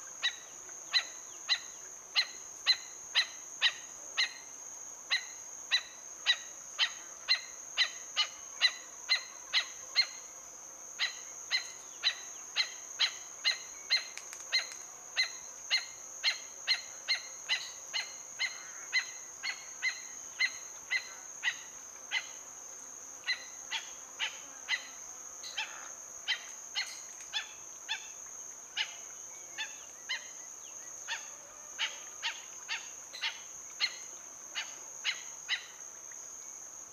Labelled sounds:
Black-necked Stilt (Himantopus mexicanus)
- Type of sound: call